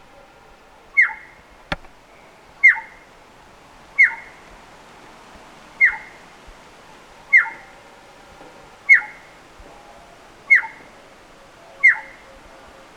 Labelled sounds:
Black-headed Oriole (Oriolus larvatus)
- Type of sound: call
- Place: near Choma, Zambia
- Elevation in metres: 1400
- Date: 2014-03-23 08:30